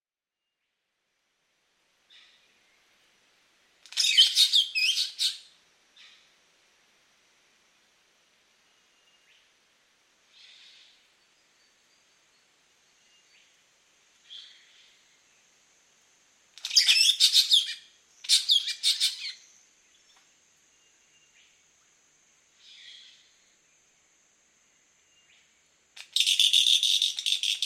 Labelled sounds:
Tooth-billed Bowerbird (Scenopoeetes dentirostris)
- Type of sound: song
- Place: Mount Hypipamee NP, Atherton Tableland Qld, Australia
- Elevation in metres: 1000
- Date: 2013-11-06 09:30
- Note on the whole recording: Long sample of song at display court